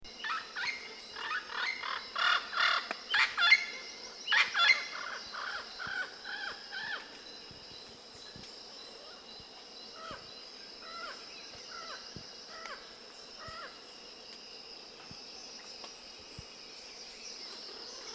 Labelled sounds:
Orange-winged Amazon (Amazona amazonica)
- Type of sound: call
- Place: Cristalino Jungle Lodge, MT, Brazil
- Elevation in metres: 260
- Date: 2013-09-18 07:00
- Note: Calling from deciduous forest on Serra Nova Trail